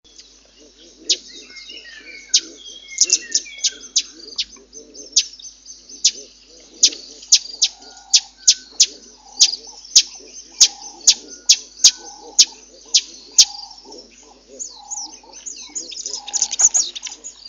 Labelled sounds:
Southern Red Bishop (Euplectes orix)
- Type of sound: call
- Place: South Luangwa National Park Home, Zambia
- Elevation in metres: 510
- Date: 2006-01-28 06:30